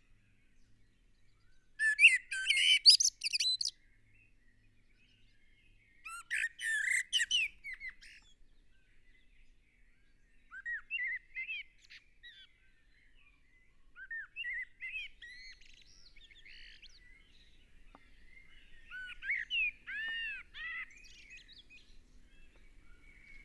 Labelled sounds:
Common Blackbird (Turdus merula)
- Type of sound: song